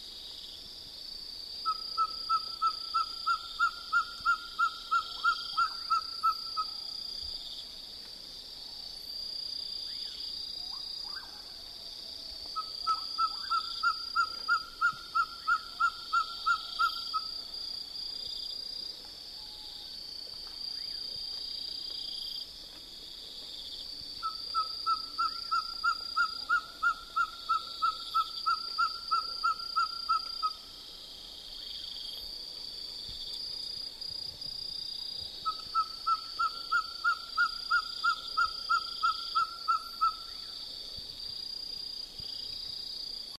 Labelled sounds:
Ferruginous Pygmy Owl (Glaucidium brasilianum)
- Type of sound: Song